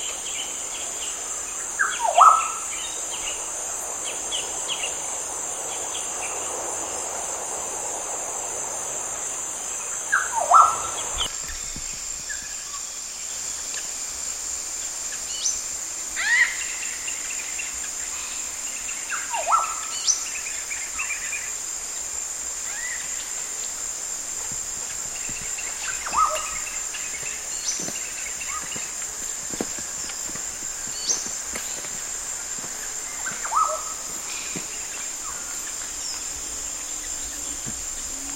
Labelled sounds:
Dusky-brown Oriole (Oriolus phaeochromus)
- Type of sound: song